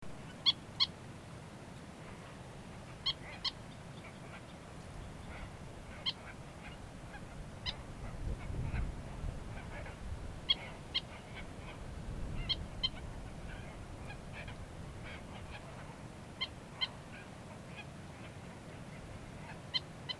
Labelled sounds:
Tuamotu Sandpiper (Prosobonia parvirostris)
- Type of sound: song
- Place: Morane, Tuamotu Arch., France
- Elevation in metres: 10
- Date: 2012-02-26
- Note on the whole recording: A remarkable population covering all points